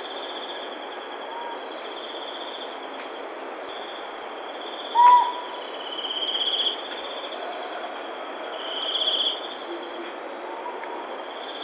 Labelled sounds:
Rinjani Scops Owl (Otus jolandae)
- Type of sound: song